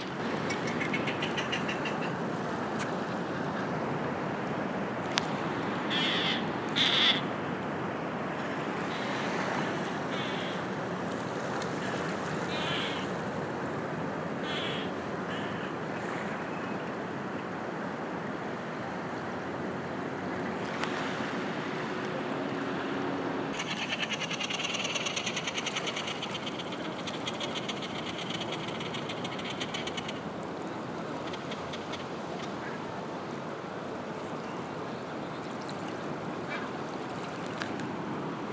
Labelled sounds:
Inca Tern (Larosterna inca)
- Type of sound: song
- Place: Hotel Neruda / Oriente (near Viña del Mar), Valparaiso, Región de Valparaíso, Chile
- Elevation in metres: 10
- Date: 2019-10-09 14:30